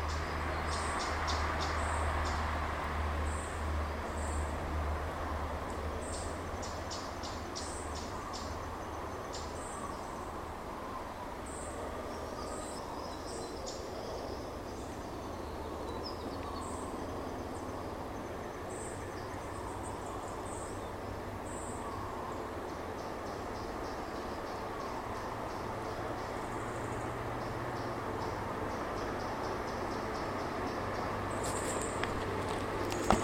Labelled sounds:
Rodrigues Fody (Foudia flavicans)
- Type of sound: call